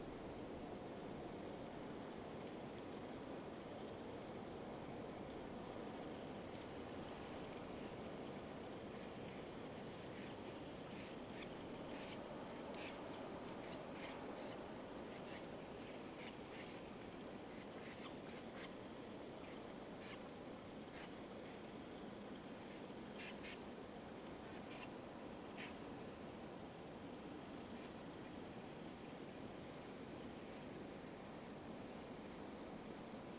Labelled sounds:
Common Snipe (Gallinago gallinago)
- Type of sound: nocturnal flight call
- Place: BARONVILLE Ma campagne (near Beauraing), Namur, Wallonie, Belgium
- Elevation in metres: 180
- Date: 2022-02-19 05:30
- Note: after de Eunice storm. Probably more than 1 individual